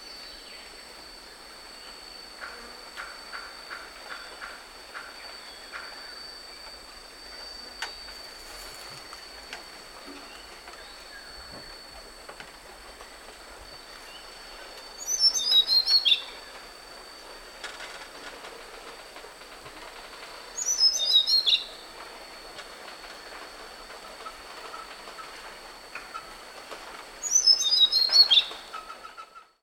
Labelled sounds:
Blue-throated Blue Flycatcher (Cyornis rubeculoides)